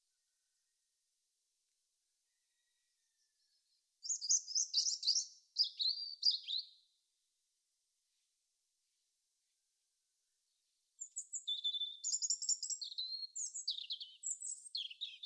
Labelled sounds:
European Robin (Erithacus rubecula)
- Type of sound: song